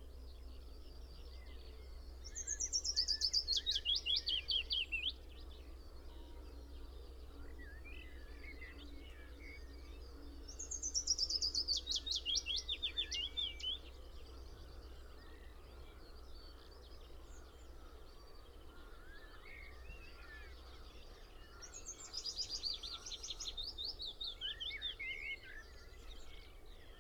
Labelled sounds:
Willow Warbler (Phylloscopus trochilus)
- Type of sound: song